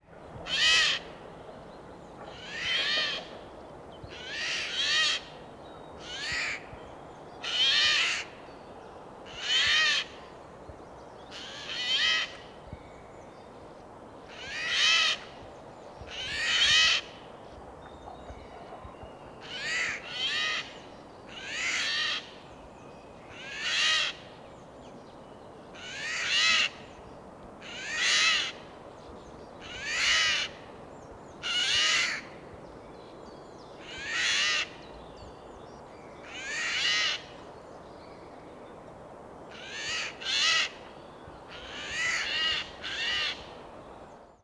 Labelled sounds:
Eurasian Jay (Garrulus glandarius)
- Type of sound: call
- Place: King's Lynn and West Norfolk District (near Leziate), Norfolk, England, United Kingdom
- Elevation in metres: 20
- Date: 2023-04-14 09:30